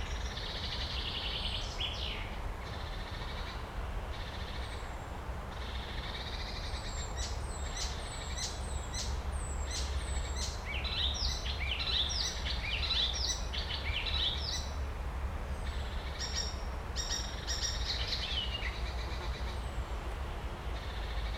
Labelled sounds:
Icterine Warbler (Hippolais icterina)